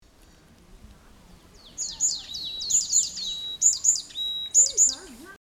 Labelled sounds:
Varied Tit (Sittiparus varius)
- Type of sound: song
- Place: Fenghuangshan, Liaoning, China
- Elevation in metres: 650
- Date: 2012-01-27